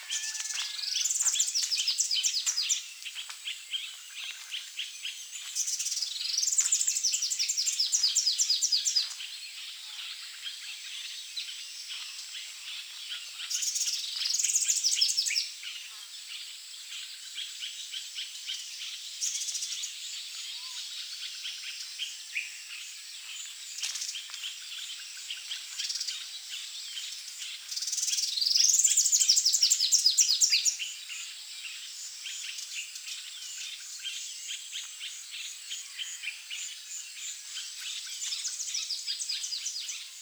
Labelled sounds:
Olive-bellied Sunbird (Cinnyris chloropygius)
- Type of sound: song
- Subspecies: chloropygius
- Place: Epena, Epena, Likouala, Congo (Brazzaville)
- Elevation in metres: 320
- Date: 2024-03-17 07:30